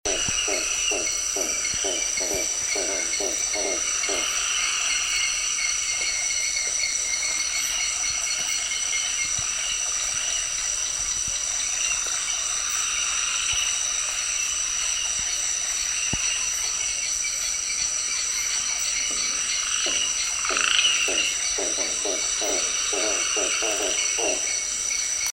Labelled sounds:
Manus Boobook (Ninox meeki)
- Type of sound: call
- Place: Manus Island, Admiralty Islands, Bismarck Archipelago, Papua New Guinea
- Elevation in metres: 200
- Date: 2008-09-04 18:00
- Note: calling starts before dark